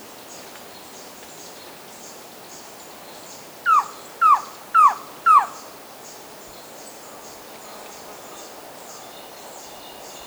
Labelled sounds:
Mountain Trogon (Trogon mexicanus)
- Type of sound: song